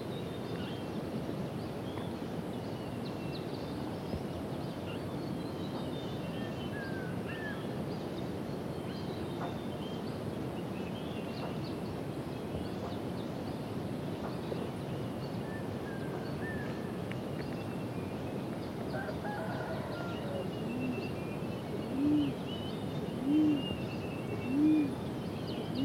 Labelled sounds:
Band-tailed Pigeon (Patagioenas fasciata)
- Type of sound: song